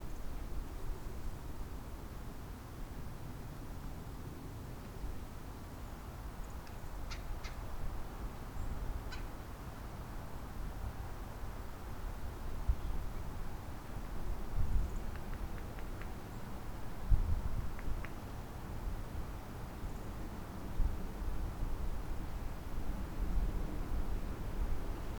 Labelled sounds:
Red-bellied Woodpecker (Melanerpes carolinus)
- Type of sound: call, drumming
- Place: Valley Forge National Historical Park, Montgomery County, Pennsylvania, United States
- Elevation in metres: 60
- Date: 2017-01-15 13:35